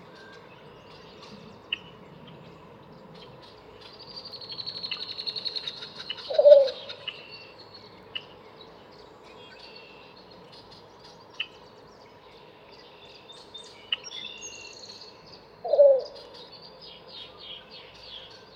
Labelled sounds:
Least Bittern (Ixobrychus exilis)
- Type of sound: call